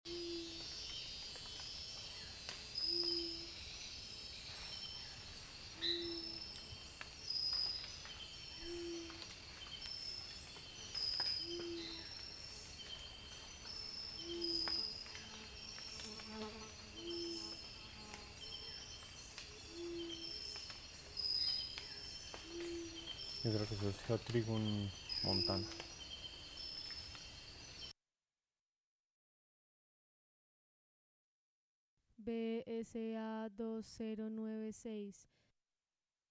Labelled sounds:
Ruddy Quail-Dove (Geotrygon montana)
- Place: PNN Chiribiquete, sararamano, Colombia
- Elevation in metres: 350
- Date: 2000-01-04